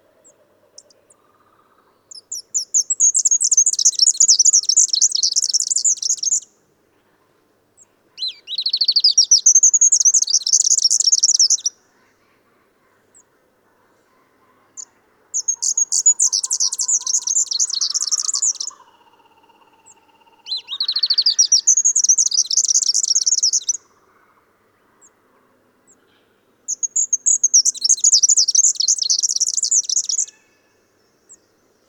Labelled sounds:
Superb Fairywren (Malurus cyaneus)
- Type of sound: Song